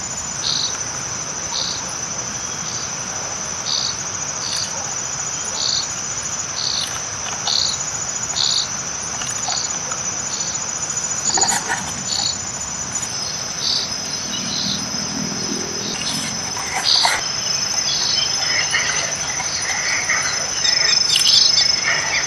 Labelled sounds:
Southern Rough-winged Swallow (Stelgidopteryx ruficollis)
- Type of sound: flight call, song
- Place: Setor Samambaia, mata seca, perto da UFG-Agronomia, Goiânia-Goiás, Brazil
- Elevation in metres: 750
- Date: 2019-04-12 7:35